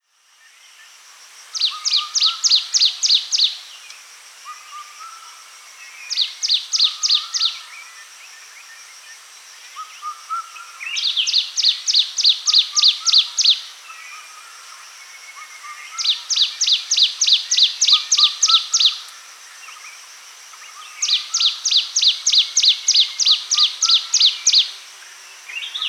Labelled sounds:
Rufescent Prinia (Prinia rufescens)
- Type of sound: song
- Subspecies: beavani
- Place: Huay Laeng Royal Project, Wiang Kaen District, Chiang Rai, Thailand
- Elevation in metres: 950
- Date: 2023-05-21 09:30